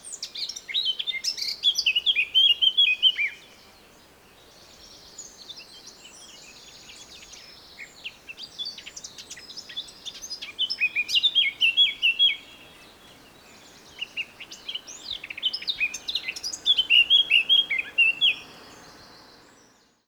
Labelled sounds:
Eurasian Blackcap (Sylvia atricapilla)
- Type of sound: song